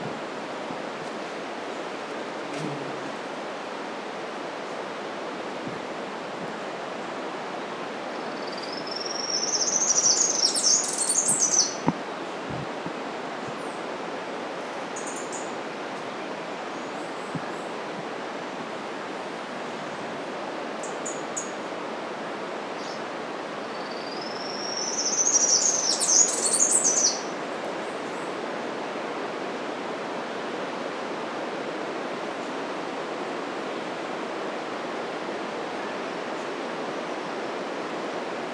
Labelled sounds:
Three-striped Warbler (Basileuterus tristriatus)